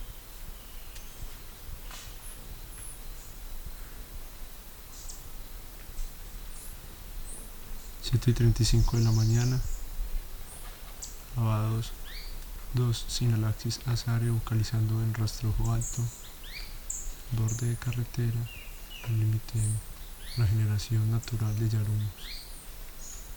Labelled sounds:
Azara's Spinetail (Synallaxis azarae)
- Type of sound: song